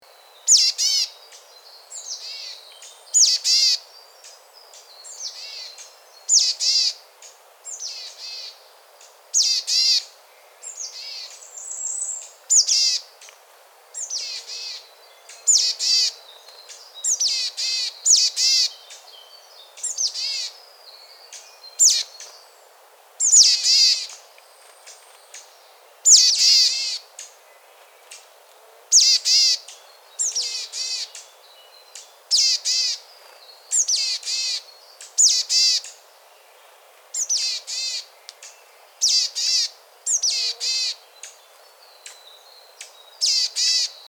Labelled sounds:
Boreal Chickadee (Poecile hudsonicus)
- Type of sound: call
- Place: East Inlet Road, Coos Co., New Hampshire, United States
- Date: 2008-06-24 06:50
- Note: calls from a pair near a nest